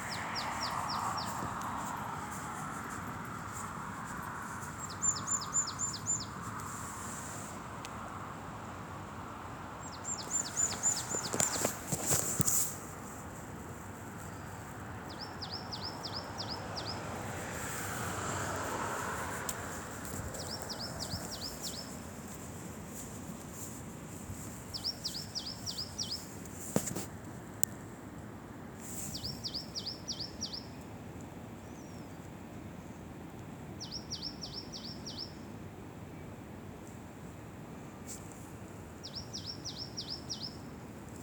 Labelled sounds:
Marsh Tit (Poecile palustris)
- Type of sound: song